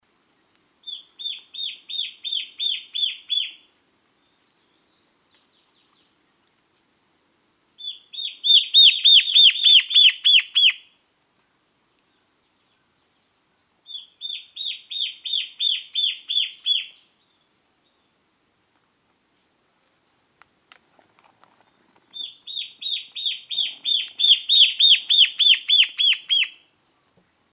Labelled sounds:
Slender Antbird (Rhopornis ardesiacus)
- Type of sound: duet, song
- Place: Boa Nova, BA - dry forest, Brazil
- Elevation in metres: 740
- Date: 2002-07-25 08:27
- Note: Dry forest. Female closer and louder, male further off